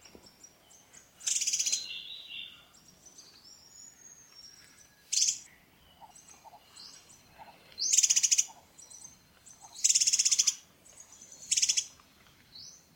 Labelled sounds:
Slaty-bellied Tesia (Tesia olivea)
- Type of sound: call
- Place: Namsang Road, Joypur Reserve Forest, Dehing Patkai Wildlife Sanctuary, Assam, India
- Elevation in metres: 150
- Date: 2015-11-21 08:00